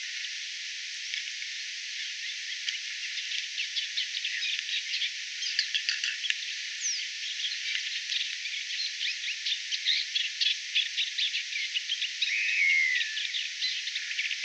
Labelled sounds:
Moustached Warbler (Acrocephalus melanopogon)
- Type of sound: song